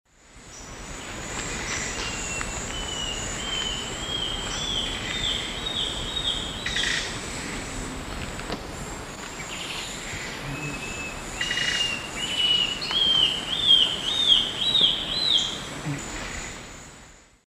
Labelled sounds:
Grey Antwren (Myrmotherula menetriesii)
- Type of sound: song
- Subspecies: pallida
- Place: Orellana: 'Maxus' road km 37 (27 km SSE Pompeya), Ecuador
- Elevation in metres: 275